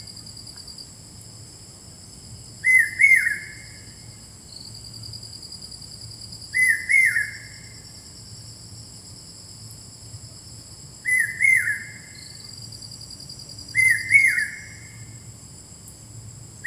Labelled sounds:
Common Hawk-Cuckoo (Hierococcyx varius)
- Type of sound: call